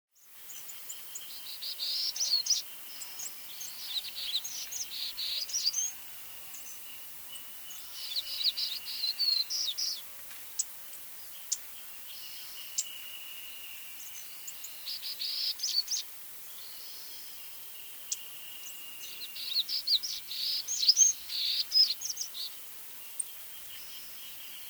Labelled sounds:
Townsend's Warbler (Setophaga townsendi)
- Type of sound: call, song
- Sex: male
- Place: Otay Mountain, near Dulzura, San Diego County, California, United States
- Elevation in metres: 1000
- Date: 2020-04-22 08:31
- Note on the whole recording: migrant, faint singing recorded at close range